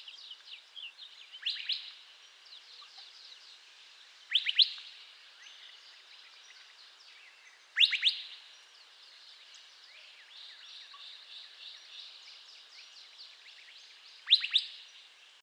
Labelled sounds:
Curve-billed Thrasher (Toxostoma curvirostre)
- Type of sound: call